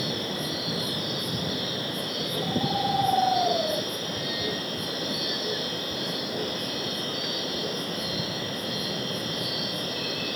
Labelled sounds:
Choco Screech Owl (Megascops centralis)
- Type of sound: song
- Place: Un Poco del Choco, Pichincha, Ecuador
- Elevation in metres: 1700
- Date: 2022-03-13 22:00